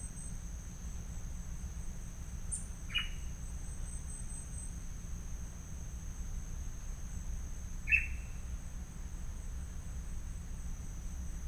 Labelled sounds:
Black-faced Antthrush (Formicarius analis)